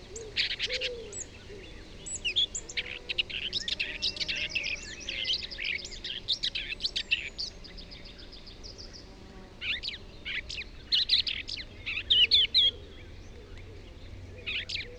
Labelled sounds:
Red-backed Shrike (Lanius collurio)
- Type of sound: song